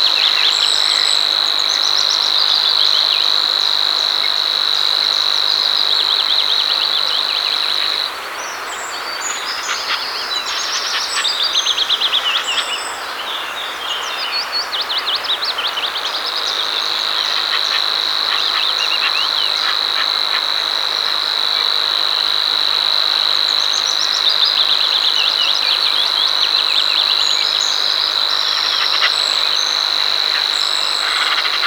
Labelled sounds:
Savi's Warbler (Locustella luscinioides)
- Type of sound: song